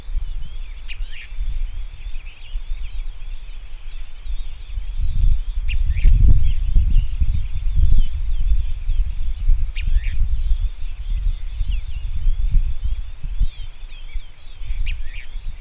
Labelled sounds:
Lesser Elaenia (Elaenia chiriquensis)
- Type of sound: song
- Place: Parque Nacional Serra da Canastra, São Roque de Minas, MG, Brazil
- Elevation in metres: 1100
- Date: 2016-12-09 05:00